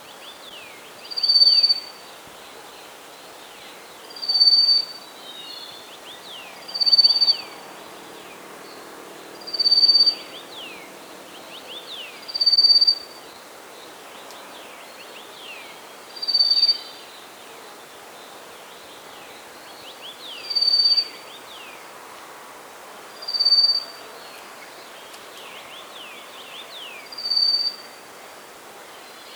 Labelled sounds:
Rufous-faced Warbler (Abroscopus albogularis)
- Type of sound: song